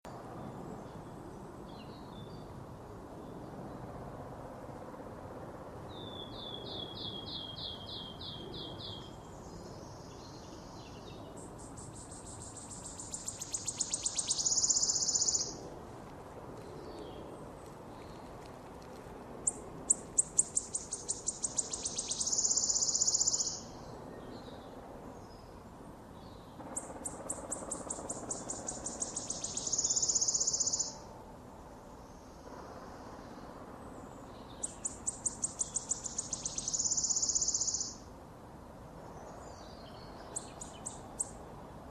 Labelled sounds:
Wood Warbler (Phylloscopus sibilatrix)
- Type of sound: call, song
- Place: Rhein-Neckar-Kreis (near Heidelberg), Karlsruhe, Baden-Württemberg, Germany
- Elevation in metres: 440
- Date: 2017-04-28 08:52